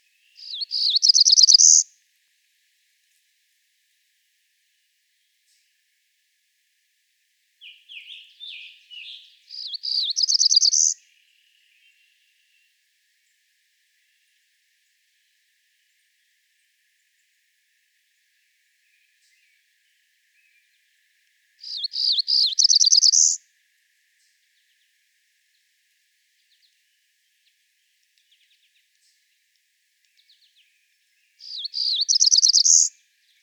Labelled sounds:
Cerulean Warbler (Setophaga cerulea)
- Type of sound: song
- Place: Kettle Moraine State Park, South Unit, Waukesha Co., Wisconsin, United States
- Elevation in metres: 237
- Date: 2010-05-09 10:00